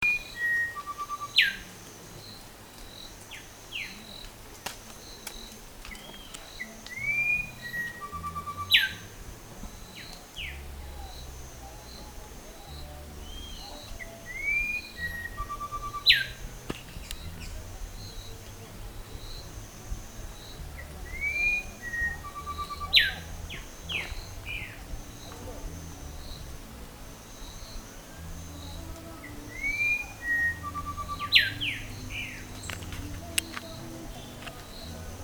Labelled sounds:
Antioquia Wren (Thryophilus sernai)
- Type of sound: song
- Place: Anza, Antioquia, Colombia
- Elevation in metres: 600
- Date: 2014-08-28 09:30